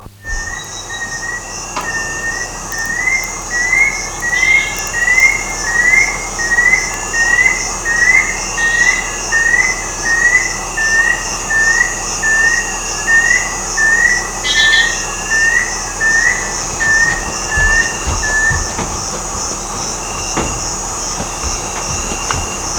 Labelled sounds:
Uniform Crake (Amaurolimnas concolor)
- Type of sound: song
- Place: Madidi National Park, Bolivia
- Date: 2001-11-30
- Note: single burst of song. Time at dawn. Habitat: Evergreen lowland forest, Terra firme forest. Ref: CR02B580